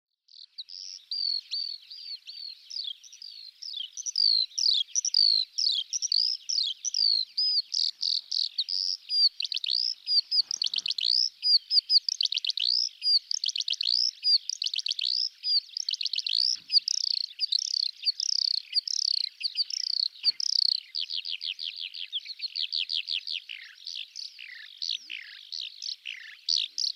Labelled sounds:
Oriental Skylark (Alauda gulgula)
- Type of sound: song
- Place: Mountains near Chaka, Qinghai, China
- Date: 2019-07-09 06:00